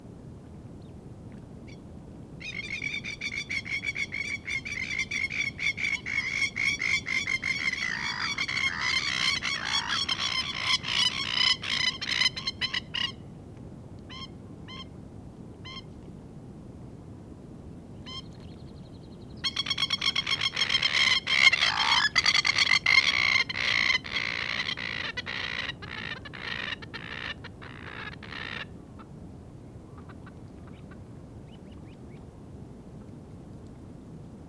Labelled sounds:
Masked Lapwing (Vanellus miles)
- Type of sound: call, flight call
- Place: Coorong National Park, Narrung, Coorong District Council, South Australia, Australia
- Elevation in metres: 0
- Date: 2022-02-20 06:00
- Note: Recorded from amongst reeds close to the waterline. (Technical note: To attenuate the low frequency sound of the open ocean on the far side of the dunes enclosing the Coorong saltwater lagoon, and slightly to boost the bird calls: High pass filter -6dB/octave under 330 Hz and +4 dB gain on original recording.)